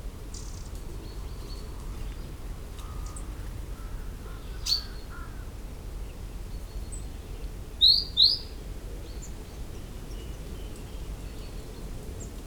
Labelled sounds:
Great Tit (Parus major)
- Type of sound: call